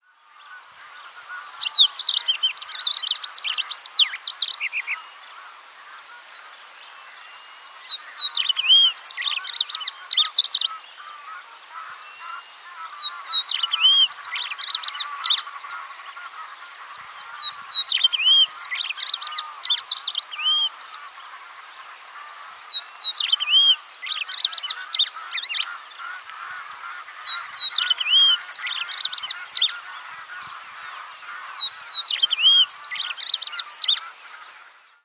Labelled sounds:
White-throated Canary (Crithagra albogularis)
- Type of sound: song
- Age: adult
- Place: Karoo Gariep Nature Reserve, Hanover, Northern Cape, South Africa
- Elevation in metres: 1300
- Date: 2020-10-16 05:24
- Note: Calling from a low shrub at dawn